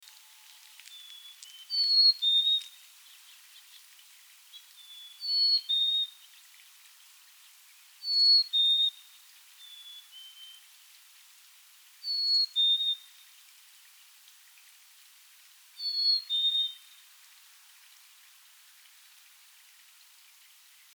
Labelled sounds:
Black-capped Chickadee (Poecile atricapillus)
- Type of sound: song
- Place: Gunbarrel, Boulder County, Colorado, United States
- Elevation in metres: 1600
- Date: 2015-03-07 07:49